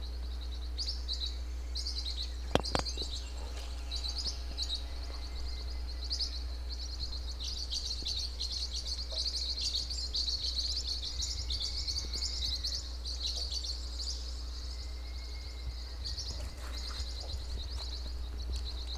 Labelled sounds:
Cobalt-rumped Parrotlet (Forpus xanthopterygius)
- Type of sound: flight call
- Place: Domingos Martins, Espírito Santo, Brazil
- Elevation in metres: 900
- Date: 2017-09-06 07:30